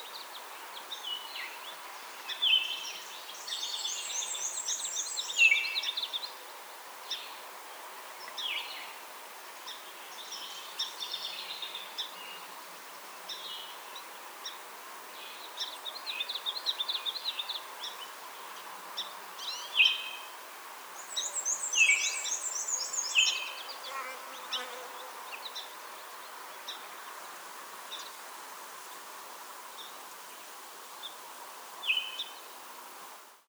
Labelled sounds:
Baltimore Oriole (Icterus galbula)
- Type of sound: call